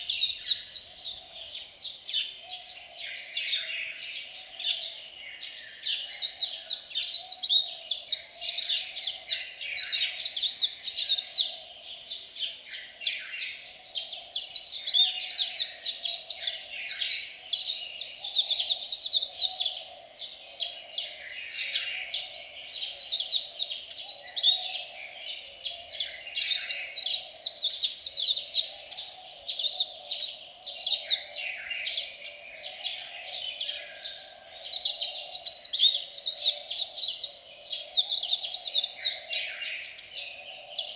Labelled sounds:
Swinhoe's White-eye (Zosterops simplex)
- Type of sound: dawn song